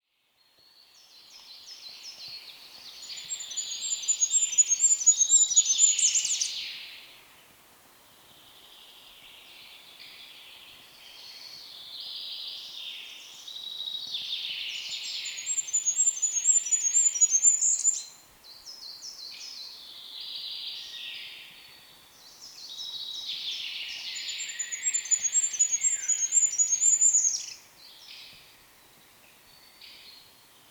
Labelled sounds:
Goldcrest (Regulus regulus)
- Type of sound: song
- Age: adult
- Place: Vinderup, Holstebro Municipality, Central Denmark Region, Denmark
- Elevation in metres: 60
- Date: 2022-06-04 16:11